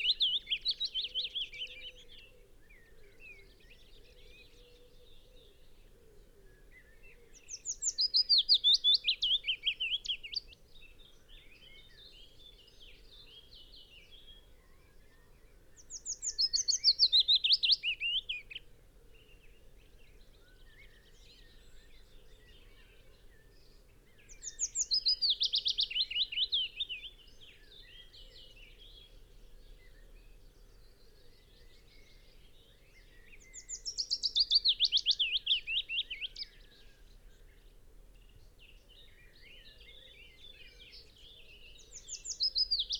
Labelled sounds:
Willow Warbler (Phylloscopus trochilus)
- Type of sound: song